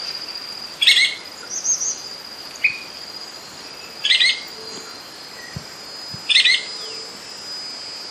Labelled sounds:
Yellow-fronted Woodpecker (Melanerpes flavifrons)
- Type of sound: song
- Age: adult
- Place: Parque Estadual Altamiro de Moura Pacheco, Goianápolis, Goiás, Brazil
- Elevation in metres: 800
- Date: 2021-06-15 11:04